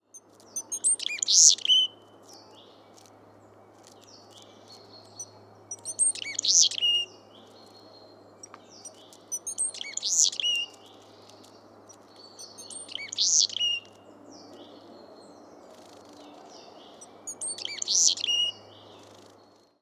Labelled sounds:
Willow Tit (Poecile montanus)
- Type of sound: call
- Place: Stora Tuvan, Umeå, Västerbottens län, Sweden
- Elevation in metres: 0
- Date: 2020-03-18 08:00